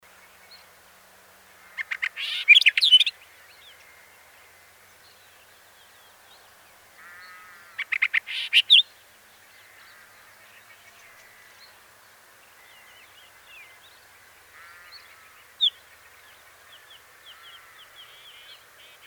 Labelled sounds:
Capped Wheatear (Oenanthe pileata)
- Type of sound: song
- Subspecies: pileata
- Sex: male
- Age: adult
- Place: Stompneus Bay Rd, West Coast DC, Western Cape, South Africa
- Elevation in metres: 10
- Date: 2019-10-21 07:16